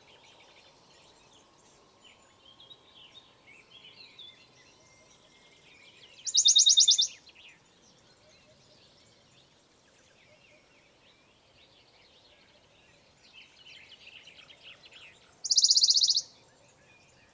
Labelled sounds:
Western Bonelli's Warbler (Phylloscopus bonelli)
- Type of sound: song